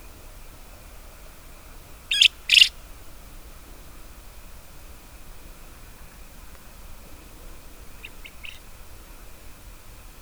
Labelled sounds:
Japanese Quail (Coturnix japonica)
- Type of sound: song